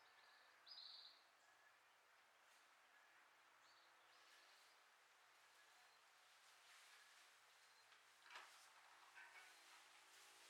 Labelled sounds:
Tropical Kingbird (Tyrannus melancholicus)
- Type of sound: Dawn song